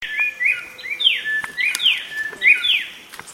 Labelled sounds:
Stripe-breasted Wren (Cantorchilus thoracicus)
- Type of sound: call, song, song with several variations. all sounds made by wtst
- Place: Chile, South of SiksaTingni, Honduras
- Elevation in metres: 150
- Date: 2017-05-16 11:30